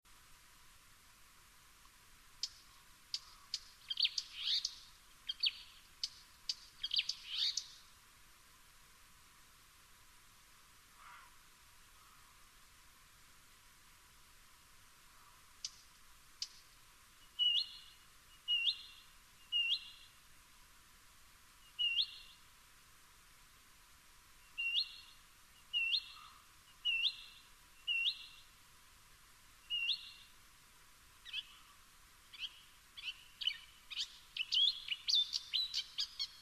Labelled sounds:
Blyth's Reed Warbler (Acrocephalus dumetorum)
- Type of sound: song
- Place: Årebolet, Tibro, Västergötland, Sweden
- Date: 2004-07-05